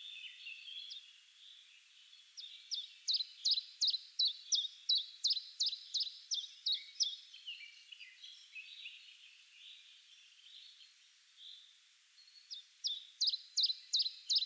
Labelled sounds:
Common Chiffchaff (Phylloscopus collybita)
- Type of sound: song